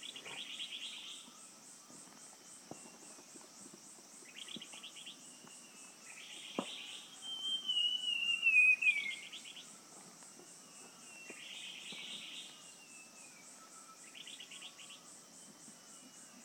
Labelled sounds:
Grey Sibia (Heterophasia gracilis)
- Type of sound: call